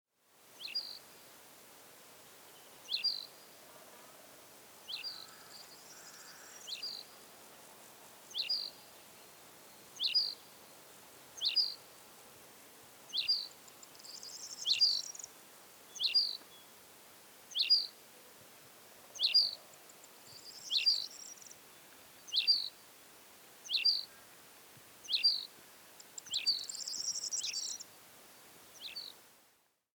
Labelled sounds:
Tawny Pipit (Anthus campestris)
- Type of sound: song
- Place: Darkesh, Maneh Va Samalqan, North Khorasan Province, Iran
- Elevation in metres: 1700
- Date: 2022-04-30 15:30
- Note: Same bird as XC745513. High-pass filtered. sd702 + me66